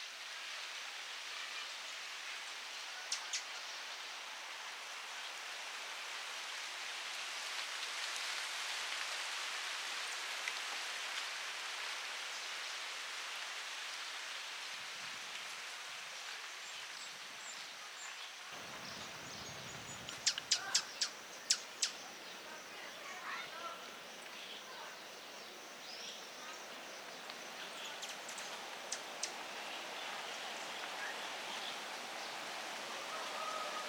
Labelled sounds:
Swallow-tailed Hummingbird (Eupetomena macroura)
- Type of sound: song